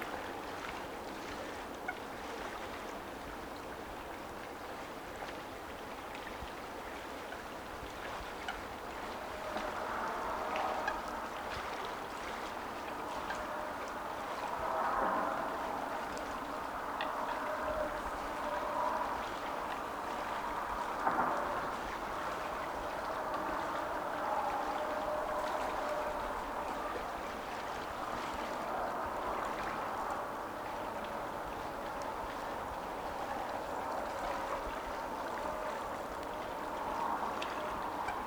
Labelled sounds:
American Coot (Fulica americana)
- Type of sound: call